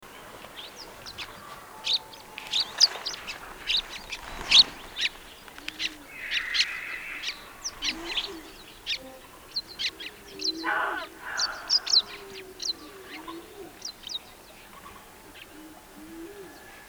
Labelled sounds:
Ankober Serin (Crithagra ankoberensis)
- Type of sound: call
- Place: Gemessa Gedel, Ethiopia
- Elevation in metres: 3200
- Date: 2014-12-21 07:15